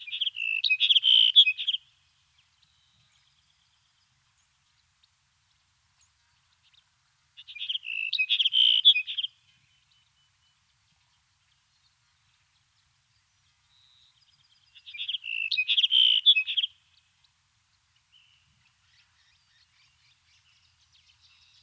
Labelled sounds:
Sagebrush Sparrow (Artemisiospiza nevadensis)